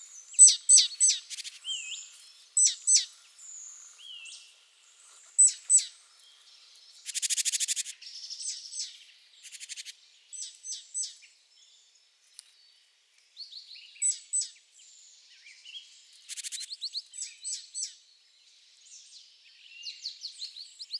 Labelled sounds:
Great Tit (Parus major)
- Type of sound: call
- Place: Włodawa (near Żłobek), włodawski, lubelskie, Poland
- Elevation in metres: 160
- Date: 2019-03-21 09:00